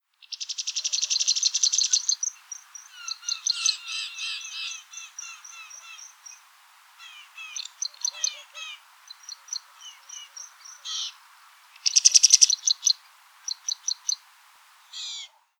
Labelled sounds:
Black-chested Prinia (Prinia flavicans)
- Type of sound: call
- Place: Klerksdorp, Southern DC, North West, South Africa
- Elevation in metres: 1300
- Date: 2019-08-17 16:30